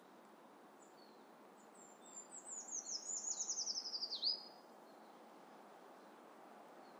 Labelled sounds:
Eurasian Treecreeper (Certhia familiaris)
- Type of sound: song
- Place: Dahme-Spreewald (near Heidesee), Brandenburg, Germany
- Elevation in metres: 40
- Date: 2021-12-31 08:01